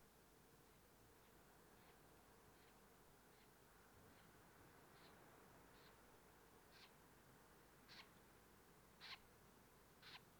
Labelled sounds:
Common Snipe (Gallinago gallinago)
- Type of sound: nocturnal flight call